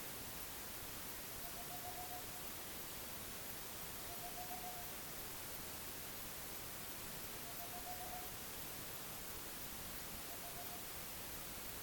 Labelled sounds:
Boreal Owl (Aegolius funereus)
- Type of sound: song